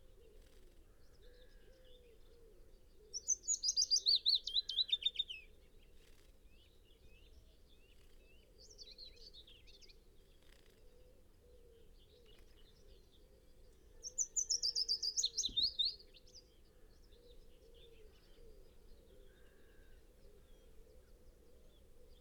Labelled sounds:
Willow Warbler (Phylloscopus trochilus)
- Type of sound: song